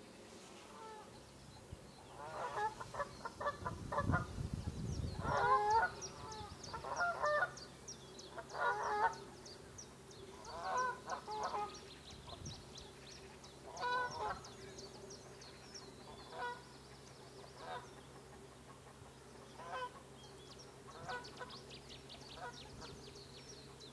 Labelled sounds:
Canada Goose (Branta canadensis)
- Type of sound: call